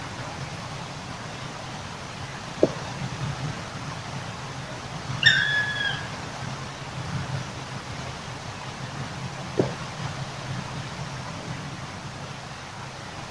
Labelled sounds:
Black Woodpecker (Dryocopus martius)